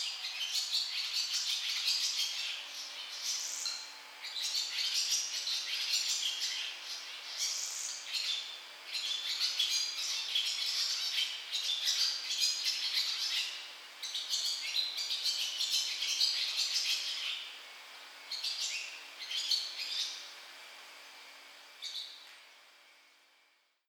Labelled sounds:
Barn Swallow (Hirundo rustica)
- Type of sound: song